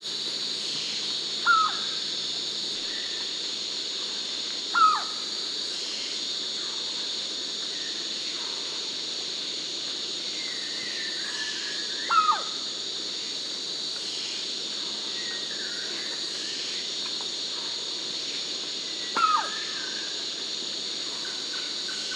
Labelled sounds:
Bornean Banded Pitta (Hydrornis schwaneri)
- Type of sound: song
- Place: Borneo Rainforest Lodge, Danum Valley, Sabah, Borneo, Malaysia
- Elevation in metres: 150
- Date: 2013-12-25 16:57